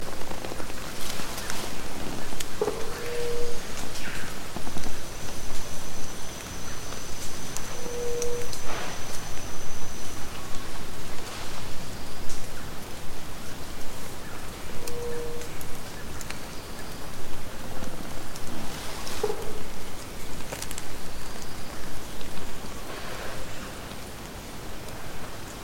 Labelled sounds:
Grey-fronted Dove (Leptotila rufaxilla)
- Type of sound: ? song
- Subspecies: rufaxilla
- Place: Brazil Paragominas, PA, Brazil, Bacia
- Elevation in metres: 245
- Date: 2010-10-06 06:21